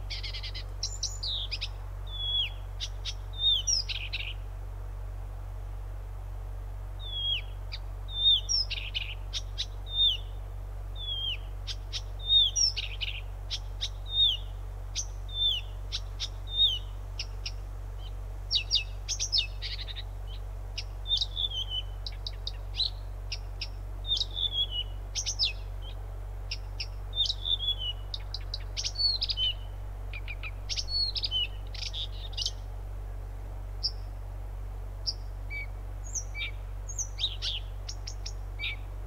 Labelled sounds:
Blyth's Reed Warbler (Acrocephalus dumetorum)